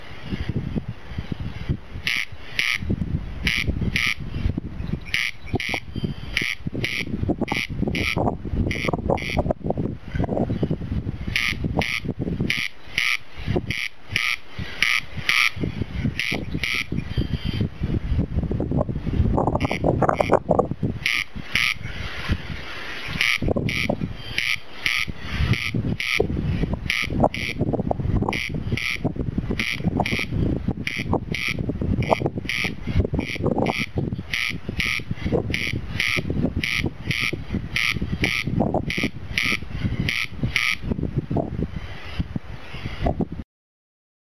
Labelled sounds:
Corn Crake (Crex crex)
- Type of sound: song
- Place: Gmina Słońsk (near Jamno), Powiat sulęciński, Lubuskie, Poland
- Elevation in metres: 10
- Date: 2009-07-11 13:30